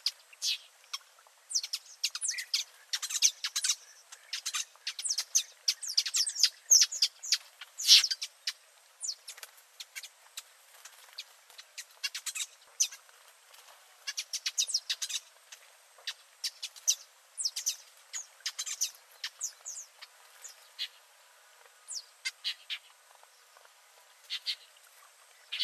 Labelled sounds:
Black-headed Weaver (Ploceus melanocephalus)